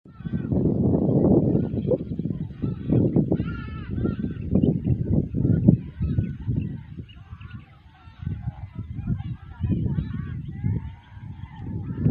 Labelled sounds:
Hadada Ibis (Bostrychia hagedash)
- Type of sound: flight call
- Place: Mandegee farm, oloitoktok, Kenya
- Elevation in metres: 1500
- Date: 2020-10-02 18:22